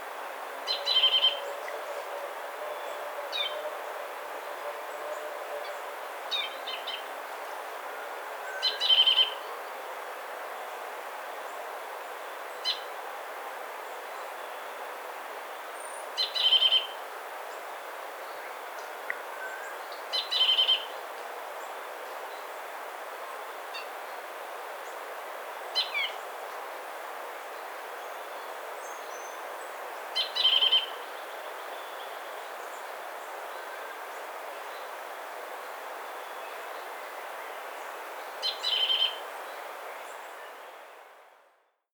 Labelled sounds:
Chestnut-breasted Chlorophonia (Chlorophonia pyrrhophrys)
- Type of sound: call
- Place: Ibagué, Tolima, Colombia
- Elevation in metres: 2300
- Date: 2020-07-23 08:00